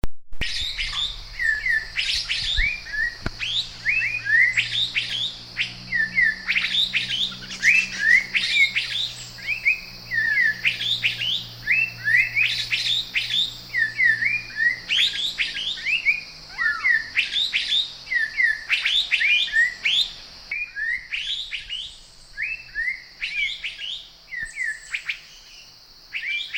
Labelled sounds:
Philippine Fairy-bluebird (Irena cyanogastra)
- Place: Luzon (near Santa Maria), Laguna, Calabarzon, Philippines
- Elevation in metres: 650
- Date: 2022-10-13 09:30